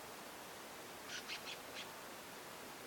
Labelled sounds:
Ring Ouzel (Turdus torquatus)
- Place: Hasselt, Zwartewaterland, Overijssel, Netherlands
- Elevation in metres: 0
- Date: 2022-09-25 03:00